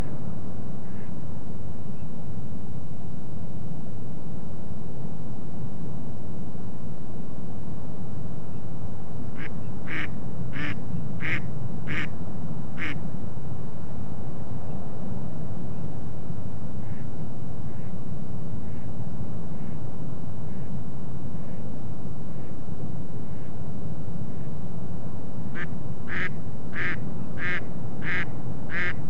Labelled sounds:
Mallard (Anas platyrhynchos)
- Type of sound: nocturnal flight call
- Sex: female
- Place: Tacumshane, Wexford, County Wexford, Ireland
- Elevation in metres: 0
- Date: 2022-03-22 03:00